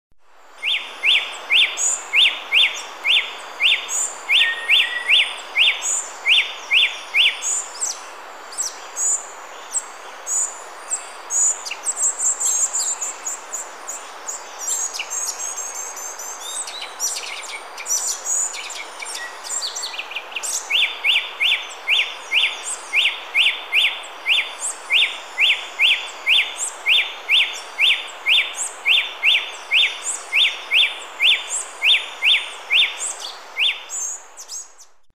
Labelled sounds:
Ochre-breasted Tanager (Chlorothraupis stolzmanni)
- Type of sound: dawn song
- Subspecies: stolzmanni
- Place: Pichincha: Mindo area, Ecuador
- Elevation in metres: 1400